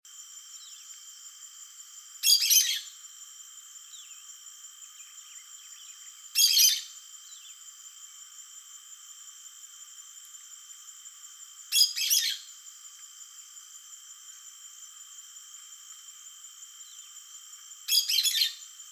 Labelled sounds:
Yellow-chevroned Parakeet (Brotogeris chiriri)
- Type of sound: call, song
- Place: Formosa, Formosa, Goiás, Brazil
- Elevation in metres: 900
- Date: 2014-10-25 19:56